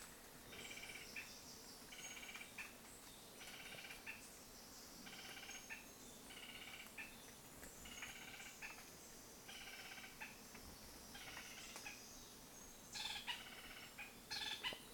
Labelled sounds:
McConnell's Spinetail (Synallaxis macconnelli)
- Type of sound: song
- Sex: female, male
- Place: KM756, Troncal 10, Sierra de Lema, Bolívar, Venezuela
- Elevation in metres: 1400
- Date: 2013-02-10 06:10
- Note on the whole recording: Distance to mic. 10m (initial further bird), 6m (later individual). Natural duet by pair, closer individual starts at 0:12, then both steadily move away during cut. Dense secondary regrowth under power line